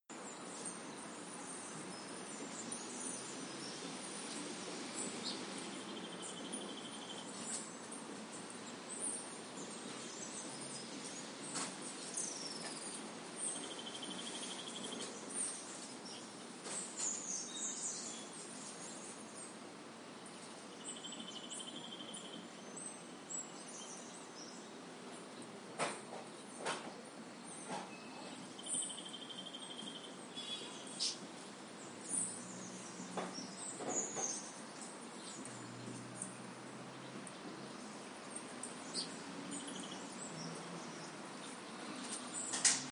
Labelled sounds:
Trilling Gnatwren (Ramphocaenus melanurus)
- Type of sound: song
- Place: Residencias Ducal, bou. Raul Leoni, urbanizacion Caurimare, municipio Baruta, Caracas, Miranda, Venezuela
- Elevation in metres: 900
- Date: 2019-11-01 06:43